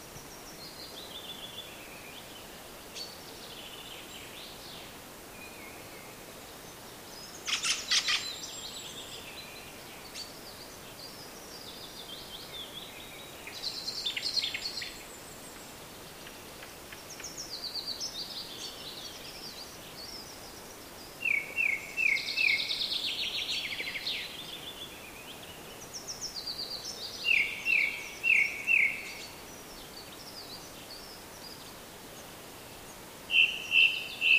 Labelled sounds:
Ring Ouzel (Turdus torquatus)
- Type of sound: song